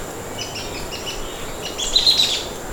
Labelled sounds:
Mouse-colored Tyrannulet (Phaeomyias murina)
- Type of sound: song
- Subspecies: incomta
- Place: Tocaima, Cundinamarca, Colombia
- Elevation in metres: 400
- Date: 2018-08-19 07:45